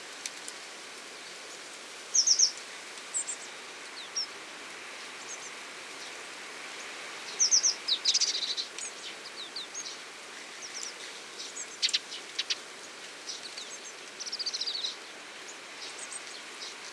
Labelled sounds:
Azure Tit (Cyanistes cyanus)